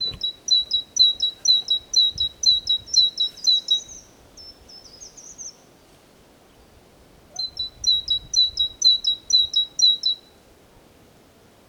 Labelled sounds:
Great Tit (Parus major)
- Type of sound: song
- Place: Conceição de Tavira, Tavira, Faro, Portugal
- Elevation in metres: 90
- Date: 2019-03-02 14:46